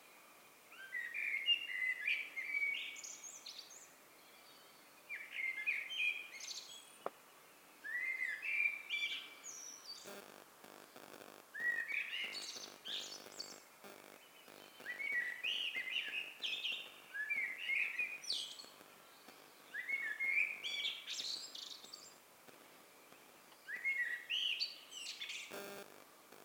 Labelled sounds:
Common Blackbird (Turdus merula)
- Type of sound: song